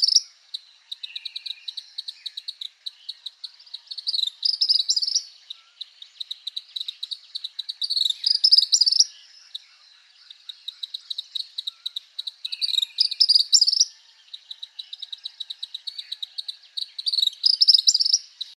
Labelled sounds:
Tropical Kingbird (Tyrannus melancholicus)
- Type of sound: dawn song